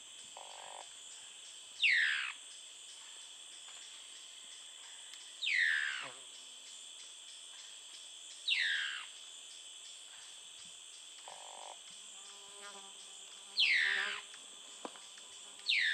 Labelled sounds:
Rufous-throated Antbird (Gymnopithys rufigula)
- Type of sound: call